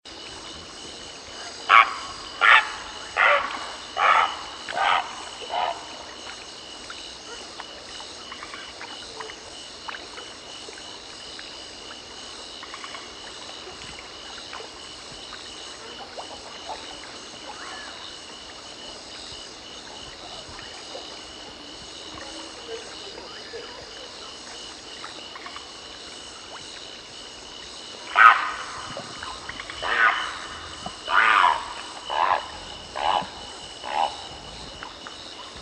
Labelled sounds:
Cocoi Heron (Ardea cocoi)
- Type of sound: flight call
- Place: Rio Pixaim, Poconé, Mato Grosso, Brazil
- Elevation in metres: 115
- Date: 2004-07-07 18:20
- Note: DCB 476-7